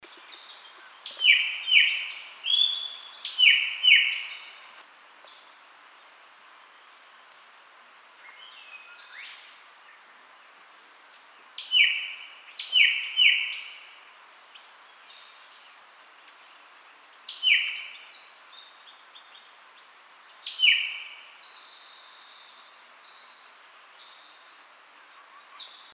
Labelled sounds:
Hair-crested Drongo (Dicrurus hottentottus)
- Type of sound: song
- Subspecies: viridinitens
- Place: North Siberut, Kepulauan Mentawai, West Sumatra, Indonesia
- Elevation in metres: 50
- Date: 2019-08-26 09:49